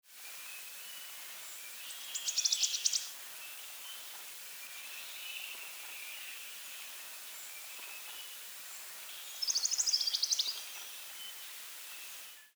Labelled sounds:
Chestnut-capped Flycatcher (Erythrocercus mccallii)
- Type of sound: song
- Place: Budongo Forest, Uganda
- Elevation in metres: 1100
- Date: 2015-03-13 10:00
- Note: Singing from the canopy. Habitat: secondary evergreen forest